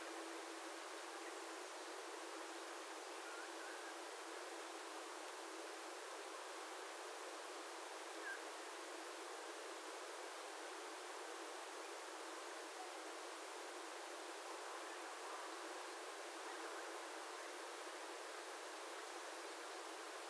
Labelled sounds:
Eurasian Jay (Garrulus glandarius)